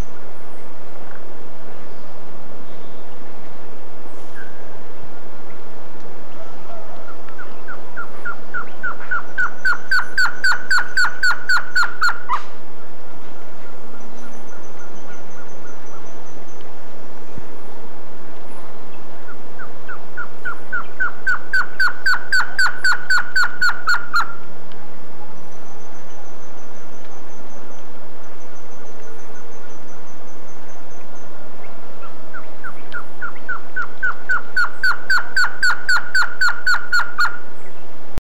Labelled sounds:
Surucua Trogon (Trogon surrucura)
- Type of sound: song